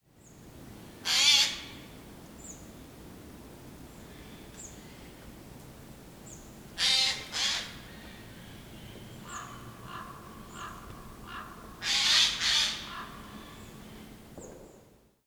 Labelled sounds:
Eurasian Jay (Garrulus glandarius)
- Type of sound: alarm call
- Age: adult
- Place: Sopron, Sopron–Fertődi, Gyor-Moson-Sopron, Hungary
- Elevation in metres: 500
- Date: 2019-10-09 15:30